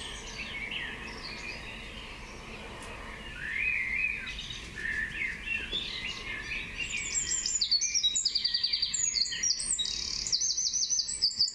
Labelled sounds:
Eurasian Wren (Troglodytes troglodytes)
- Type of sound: song